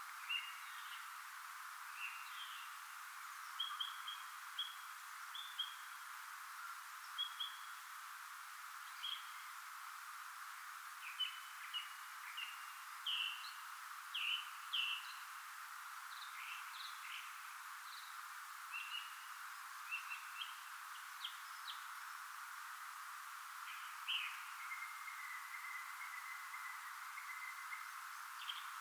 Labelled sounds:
Song Thrush (Turdus philomelos)
- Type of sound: song